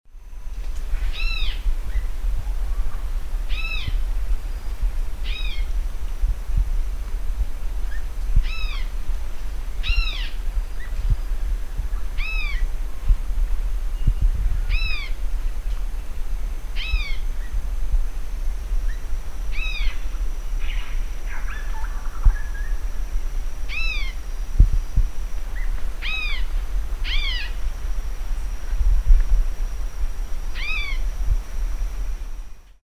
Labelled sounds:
Amazonian Streaked Antwren (Myrmotherula multostriata)
- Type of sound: call
- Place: ARCC, Madre de Dios, Peru
- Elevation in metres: 150
- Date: 2009-07-26 09:00
- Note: Pair (both calling?)